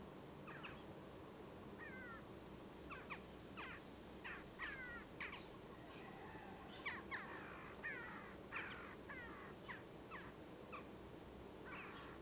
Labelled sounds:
Western Jackdaw (Coloeus monedula)
- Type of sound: flight call
- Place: Coudray, Mayenne, Pays de la Loire, France
- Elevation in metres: 70
- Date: 2020-11-20 08:00